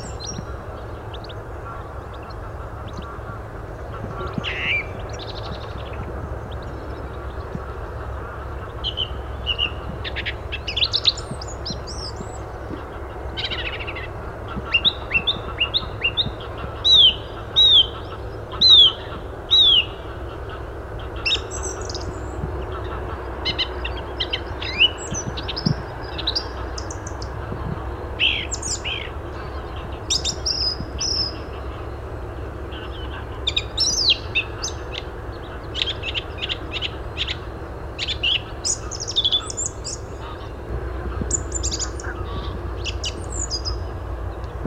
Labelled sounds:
Song Thrush (Turdus philomelos)
- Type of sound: song